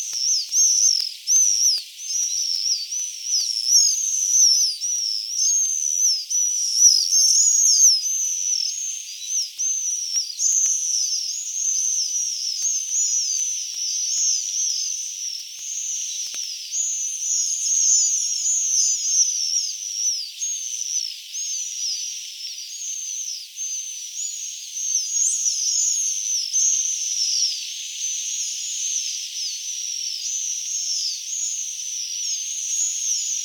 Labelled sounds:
Plain Swift (Apus unicolor)
- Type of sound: call, flight call
- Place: Ponta da Cruz, Madeira, Portugal
- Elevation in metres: 20
- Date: 2014-07-28 09:13
- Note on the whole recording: calls of a screaming party